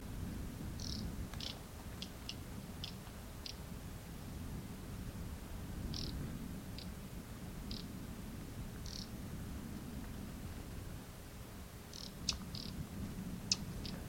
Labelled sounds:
Taiga Flycatcher (Ficedula albicilla)
- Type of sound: call
- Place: Bulgan, Ömnögovi, Mongolia
- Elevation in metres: 1400
- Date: 2017-05-21 18:00